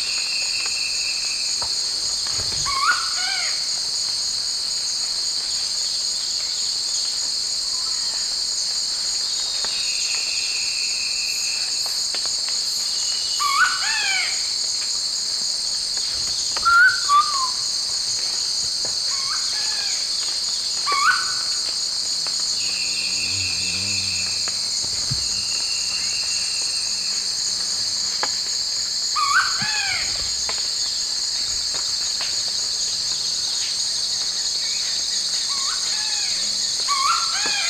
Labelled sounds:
Scaly-breasted Woodpecker (Celeus grammicus)
- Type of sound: song